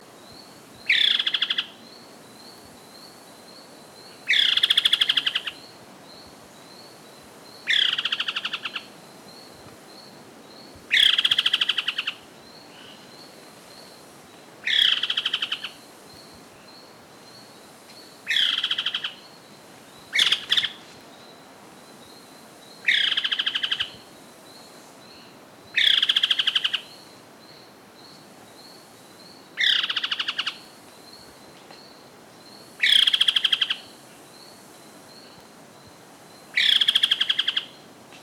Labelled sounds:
Collared Trogon (Trogon collaris)
- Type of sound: call
- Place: Cerro El Platillon, Guarico, Venezuela
- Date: 2002-08-07 14:30
- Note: ID certainty 100%. (Archiv. tape 159 side B track 28 seq. A)